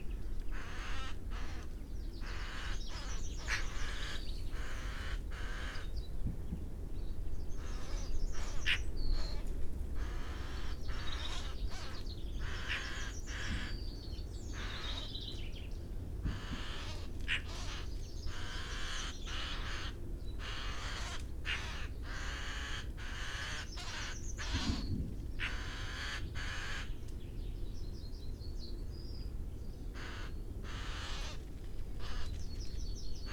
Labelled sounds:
Eurasian Magpie (Pica pica)